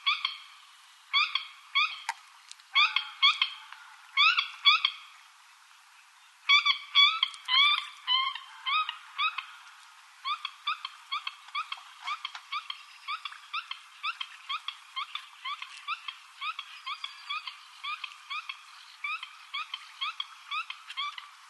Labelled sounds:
Common Moorhen (Gallinula chloropus)